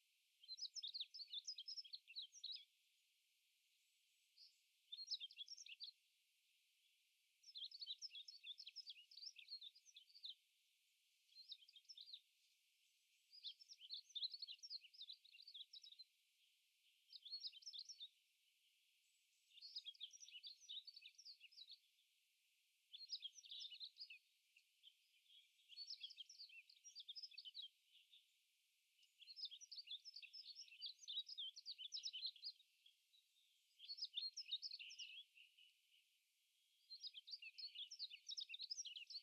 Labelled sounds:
Yellow-throated Bunting (Emberiza elegans)